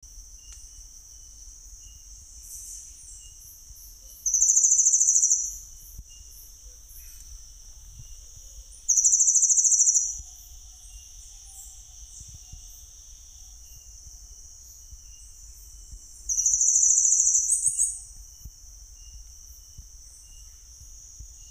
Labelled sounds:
Temminck's Seedeater (Sporophila falcirostris)
- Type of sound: song
- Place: PR405 road, Guaraqueçaba, Paraná, Brazil
- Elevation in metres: 30
- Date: 2012-02-11